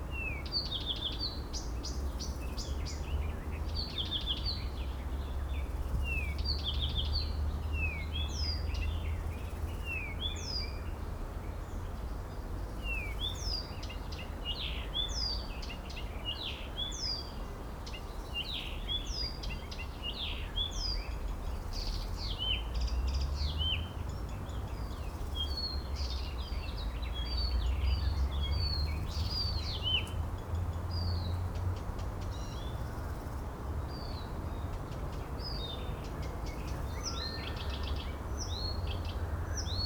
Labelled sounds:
Blyth's Reed Warbler (Acrocephalus dumetorum)
- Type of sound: song